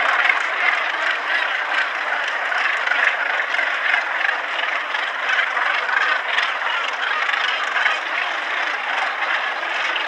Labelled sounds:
Northern Gannet (Morus bassanus)
- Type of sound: call